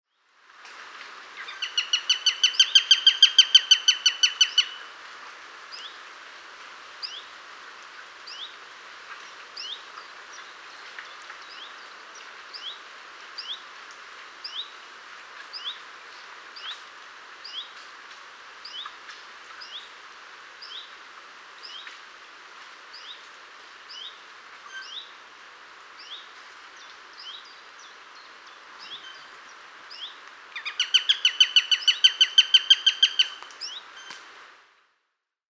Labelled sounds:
Eurasian Sparrowhawk (Accipiter nisus)
- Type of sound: alarm call
- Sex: female
- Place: Gmina Sochaczew (near Mokas), sochaczewski, mazowieckie, Poland
- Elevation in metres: 80
- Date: 2018-06-11 18:00